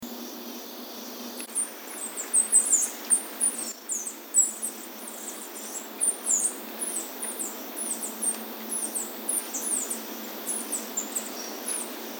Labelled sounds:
Brassy-breasted Tanager (Tangara desmaresti)
- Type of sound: call, song
- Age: adult, uncertain
- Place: Reserva Biológica do Tinguá, Miguel Pereira, Rio de Janeiro, Brazil
- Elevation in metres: 850
- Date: 2021-03-05 12:00
- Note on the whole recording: A flock with 6 to 8 individuals foraging, apparently there were juveniles in the group as well